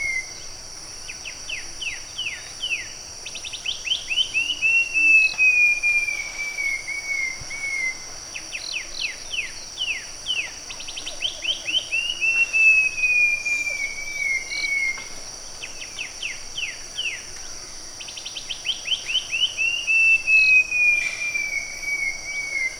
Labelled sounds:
Short-tailed Babbler (Pellorneum malaccense)
- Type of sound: song